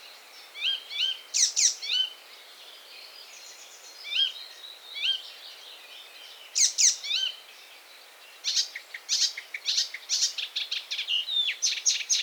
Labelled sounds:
Icterine Warbler (Hippolais icterina)
- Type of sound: song